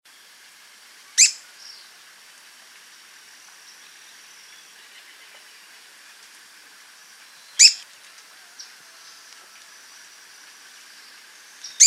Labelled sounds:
White-throated Spadebill (Platyrinchus mystaceus)
- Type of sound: call
- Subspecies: niveigularis
- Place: Reserva Biológica de Pedra Talhada, Quebrangulo, Alagoas, Brazil
- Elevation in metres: 600
- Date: 2014-07-18 6:35
- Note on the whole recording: DCB 705-9